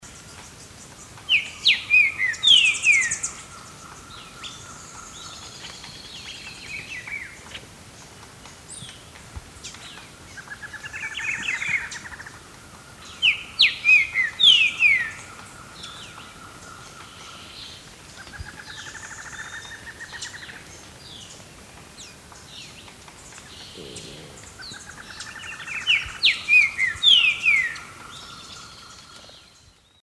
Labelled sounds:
Green-winged Saltator (Saltator similis)
- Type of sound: song
- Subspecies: similis
- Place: Road to Remanso, Lençóis, Chapada Diamantina, BA, Brazil
- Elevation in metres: 400
- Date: 1997-07-19 07:53